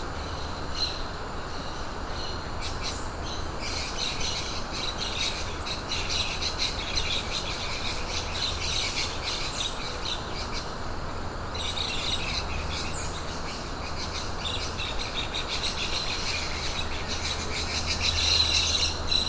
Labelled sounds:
Cobalt-winged Parakeet (Brotogeris cyanoptera)